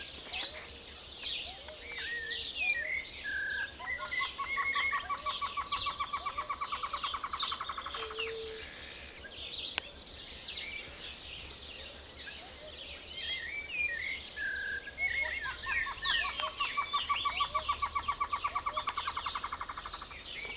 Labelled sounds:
Great Antshrike (Taraba major)
- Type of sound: song
- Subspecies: transandeanus
- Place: Manabí: Río Ayampe, Ecuador
- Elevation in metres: 40
- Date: 2016-03-15 06:30
- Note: I'm asking mostly for the accelerating sound, but if anyone knows any of the background species I'm glad to know that as well!